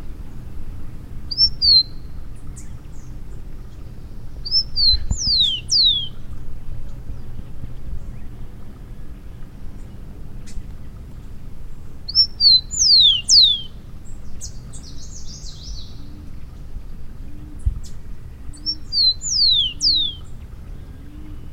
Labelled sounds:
Rufous-collared Sparrow (Zonotrichia capensis)
- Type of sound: song